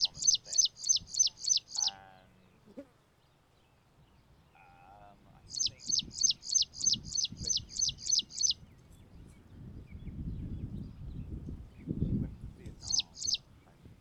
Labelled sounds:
Graceful Prinia (Prinia gracilis)
- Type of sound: song
- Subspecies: hufufae
- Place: Barbar, Al-Muḥāfaẓat aš-Šamālīyah, Bahrain
- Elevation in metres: 0
- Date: 2022-01-08 11:00